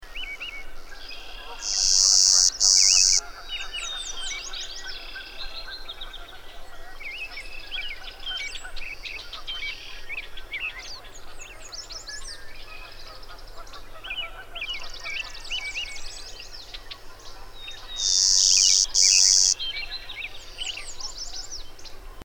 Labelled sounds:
Clay-colored Sparrow (Spizella pallida)
- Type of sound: km south of Fishing Lake, SK song
- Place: Canada
- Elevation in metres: 3
- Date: 2013-05-21 06:50